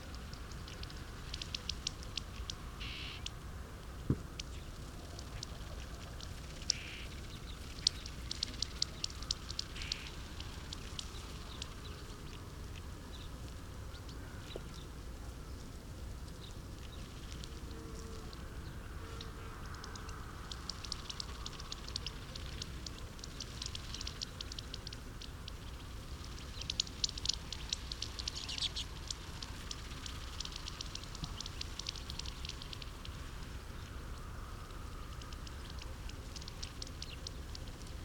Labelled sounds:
Corn Bunting (Emberiza calandra)
- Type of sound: call, flight call
- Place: La Grimaudière, Vienne, Nouvelle-Aquitaine, France
- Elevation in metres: 80
- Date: 2015-08-20 09:00
- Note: Huge flying flock